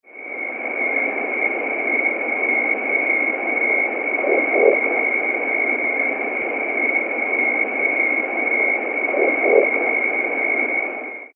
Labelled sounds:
Chaco Owl (Strix chacoensis)
- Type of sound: song
- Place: Acambuco, Tartagal, Salta, Argentina
- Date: 2005-05-07